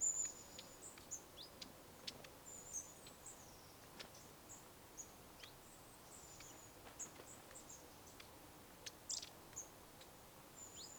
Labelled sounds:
Long-tailed Tit (Aegithalos caudatus)